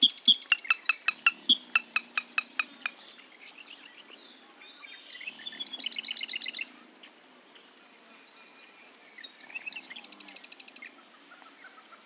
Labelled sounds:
Purple Gallinule (Porphyrio martinica)
- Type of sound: call